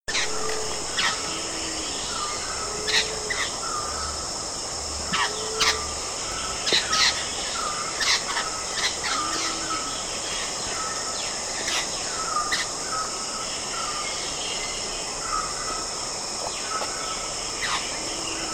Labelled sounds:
Orange-billed Babbler (Argya rufescens)
- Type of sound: call
- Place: Sinharaja Forest Reserve, Sri Lanka
- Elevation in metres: 650
- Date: 2017-03-23 07:30